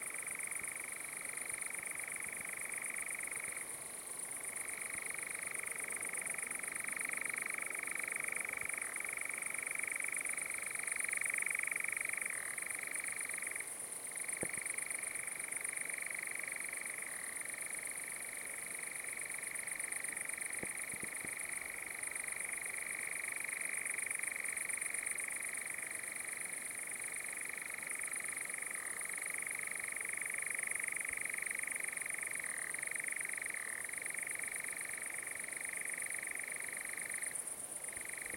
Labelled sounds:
European Nightjar (Caprimulgus europaeus)